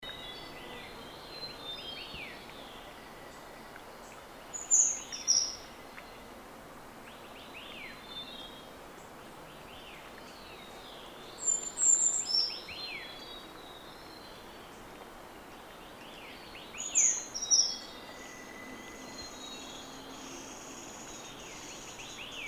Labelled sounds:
Snowy-browed Flycatcher (Ficedula hyperythra)
- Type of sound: song
- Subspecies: innexa
- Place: Blue Gate Trail, Taiwan
- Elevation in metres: 2000
- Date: 2009-04-27
- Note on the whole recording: ID kindly confirmed by Chie-Jen (Jerome) Ko